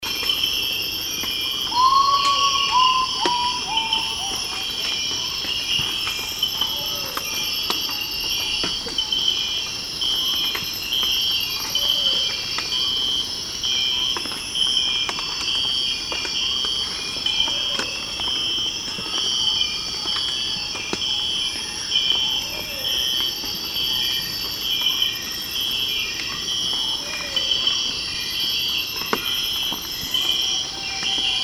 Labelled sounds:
Common Potoo (Nyctibius griseus)
- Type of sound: song
- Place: Reserva Extrativista Alto Juruá. Caipora, Brazil
- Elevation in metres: 240
- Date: 1999-09-19 05:10